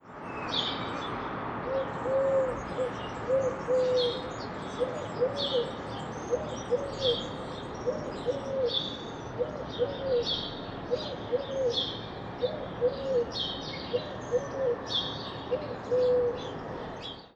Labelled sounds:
Eurasian Collared Dove (Streptopelia decaocto)
- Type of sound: song
- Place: Santa Maria, Mato Santo Espírito(near Tavira), Tavira, Faro, Portugal
- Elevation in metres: 30
- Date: 2020-02-21 07:01